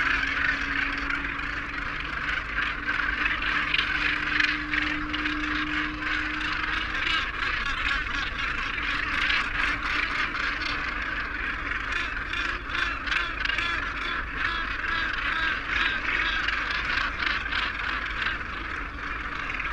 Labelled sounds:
Northern Gannet (Morus bassanus)